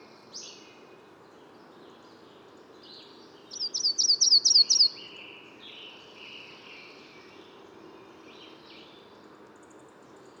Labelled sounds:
Myrtle Warbler (Setophaga coronata)
- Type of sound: song